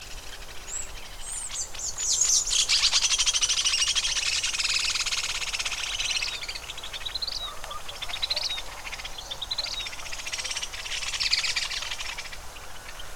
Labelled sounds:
White-throated Towhee (Melozone albicollis)
- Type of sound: call
- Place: Monte Alban, Oaxaca, Mexico
- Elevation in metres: 1500
- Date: 2001-03-13 06:30
- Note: ID certainty 100%. (Archiv. tape 122 side A track 5 seq. A)